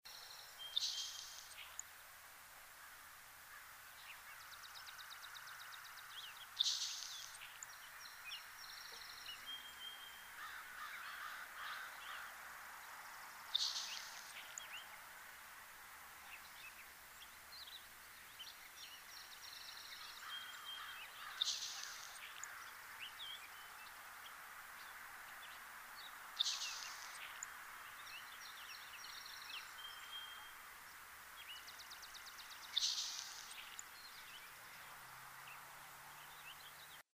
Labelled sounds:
Nelson's Sparrow (Ammospiza nelsoni)
- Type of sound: song
- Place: Mount Desert Island (near Southwest Harbor), Hancock County, Maine, United States
- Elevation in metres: 0
- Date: 2021-07-09 06:46